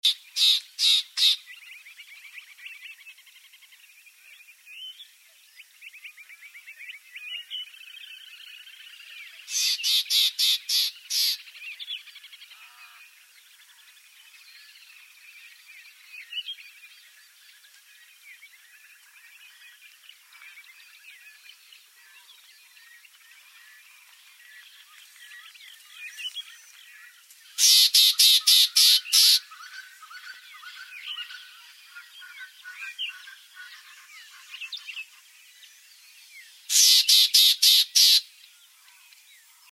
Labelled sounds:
Southern Tchagra (Tchagra tchagra)
- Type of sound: call
- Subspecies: tchagra
- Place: De Hoop Nature Reserve, South Africa
- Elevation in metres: 100
- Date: 2010-07-24 8:03
- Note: First notes cut off